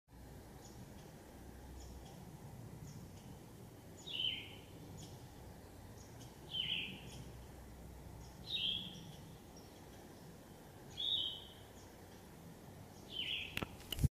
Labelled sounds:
Yellow-throated Vireo (Vireo flavifrons)
- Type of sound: song
- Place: Ritchot, Division No. 2, Manitoba, Canada
- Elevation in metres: 240
- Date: 2017-05-23 12:00